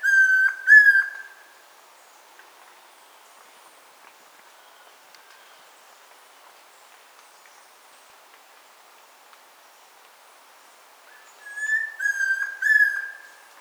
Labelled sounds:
Chestnut-crowned Antpitta (Grallaria ruficapilla)
- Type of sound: song